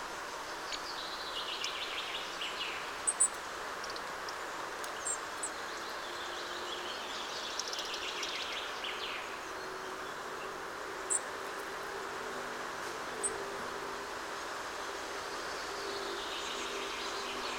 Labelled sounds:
European Robin (Erithacus rubecula)